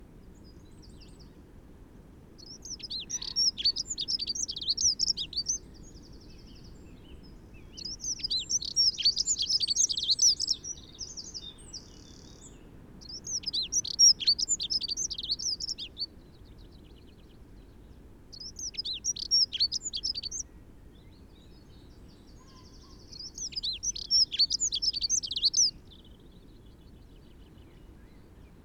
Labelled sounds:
Dunnock (Prunella modularis)
- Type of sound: song
- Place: Ryedale District (near Helperthorpe), North Yorkshire, England, United Kingdom
- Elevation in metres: 80
- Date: 2014-04-12 07:31